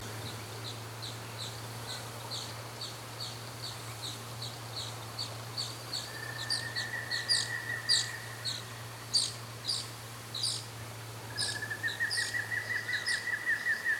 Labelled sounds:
Dusky-tailed Antbird (Drymophila malura)
- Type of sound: call
- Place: Intervales National Park, Sao Paulo, Brazil
- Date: 2004-08-06 17:00
- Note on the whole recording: ID certainty 100%. (Archiv. tape 332 side A track 43 seq. A)